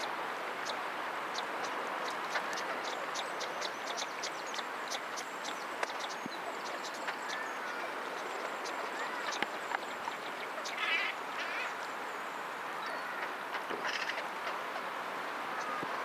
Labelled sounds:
Northern Shoveler (Spatula clypeata)
- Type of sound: call